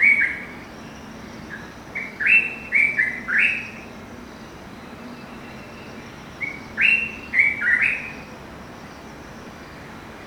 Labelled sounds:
Dark-capped Bulbul (Pycnonotus tricolor)
- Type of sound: song